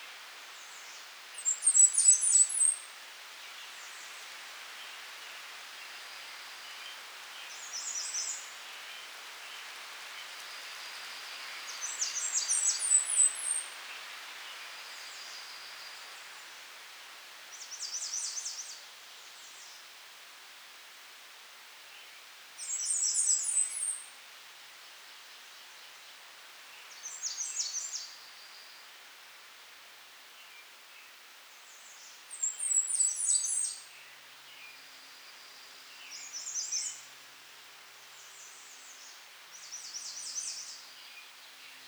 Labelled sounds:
Blackburnian Warbler (Setophaga fusca)
- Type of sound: song
- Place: Shenandoah NP, Lewis Mountain Campground, Page County, Virginia, United States
- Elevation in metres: 1100
- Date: 2023-05-19 13:40